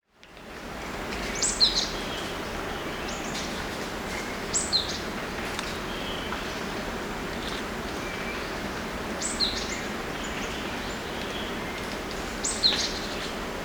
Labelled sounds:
Cinereous Tit (Parus cinereus)
- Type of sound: call
- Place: Bardia National Park, Bheri, Mid-Western Region, Nepal
- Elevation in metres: 180
- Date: 2023-02-25 08:30